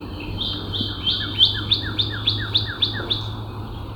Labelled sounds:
Northern Cardinal (Cardinalis cardinalis)
- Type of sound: song
- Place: Percy Warner Park (near Nashville), Davidson County, Tennessee, United States
- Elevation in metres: 220
- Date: 1999-04-25